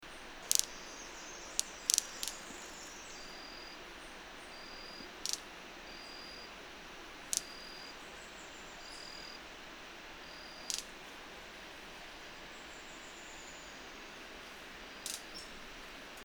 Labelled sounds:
Bronze-olive Pygmy Tyrant (Pseudotriccus pelzelni)
- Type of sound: bill snaps
- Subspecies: berlepschi
- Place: RNA Las Tangaras, Choco, Colombia
- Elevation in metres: 1800
- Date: 2011-06-24 09:40